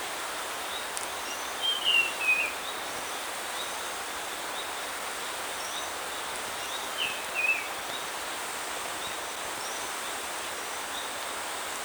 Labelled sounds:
Olive-flanked Ground Robin (Cossypha anomala)
- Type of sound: song